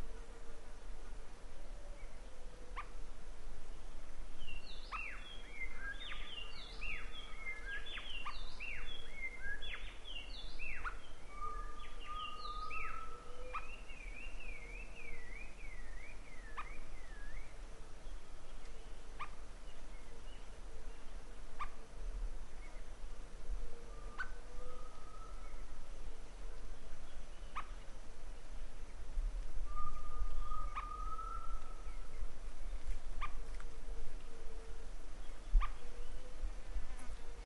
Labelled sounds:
Creamy-bellied Thrush (Turdus amaurochalinus)
- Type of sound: call